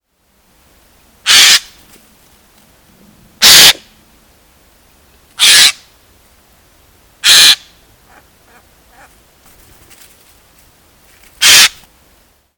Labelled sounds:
Eurasian Jay (Garrulus glandarius)
- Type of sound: call
- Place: Genova, Città Metropolitana di Genova, Liguria, Italy
- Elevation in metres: 440
- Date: 2020-12-07 11:32